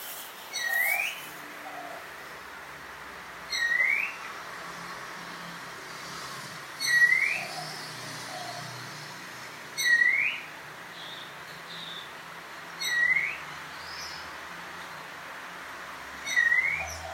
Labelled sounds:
White-throated Thrush (Turdus assimilis)
- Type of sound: call
- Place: Alajuela, Alajuela, Alajuela Province, Costa Rica
- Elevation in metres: 950
- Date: 2020-01-25 07:00